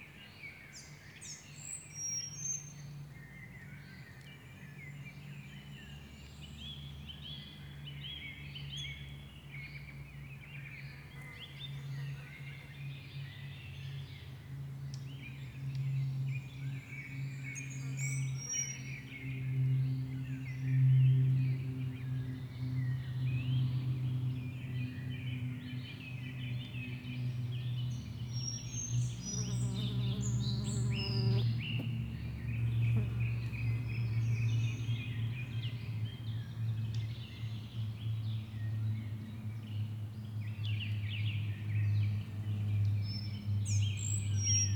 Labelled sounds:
Collared Flycatcher (Ficedula albicollis)
- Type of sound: song